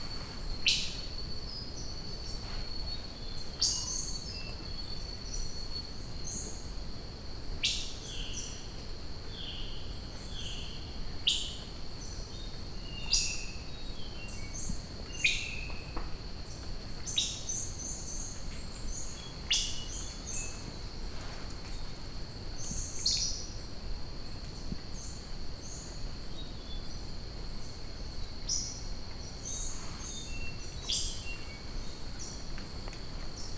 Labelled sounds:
Spotted Jewel-babbler (Ptilorrhoa leucosticta)
- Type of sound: call, brief calls
- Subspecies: leucosticta
- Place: Arfak Mountains, Indonesia
- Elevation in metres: 1600
- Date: 2017-09-27 10:00